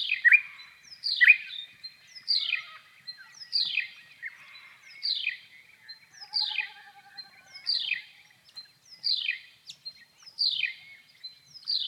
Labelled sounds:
Chirruping Wedgebill (Psophodes cristatus)
- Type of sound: song